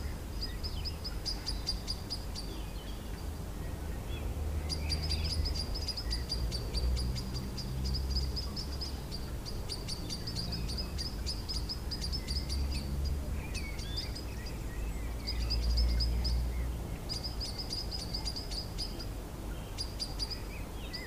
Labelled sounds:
Common Blackbird (Turdus merula)
- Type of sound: call
- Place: Roosendaal, Roosendaal, Noord-Brabant, Netherlands
- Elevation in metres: 10
- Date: 2020-04-18 21:14